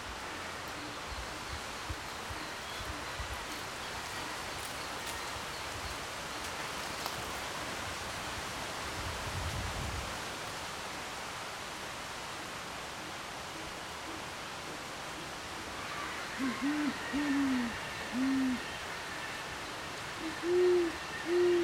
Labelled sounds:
Great Horned Owl (Bubo virginianus)
- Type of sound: song